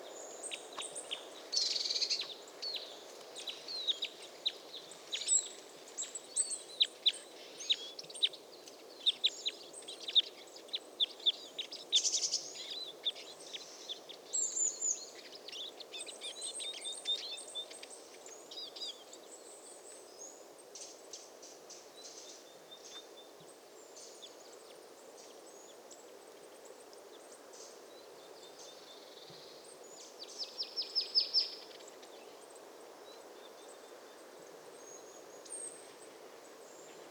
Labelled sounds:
Scottish Crossbill (Loxia scotica)